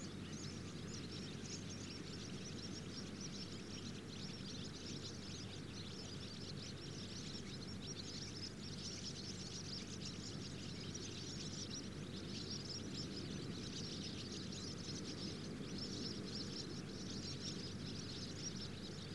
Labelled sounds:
Barn Swallow (Hirundo rustica)
- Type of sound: call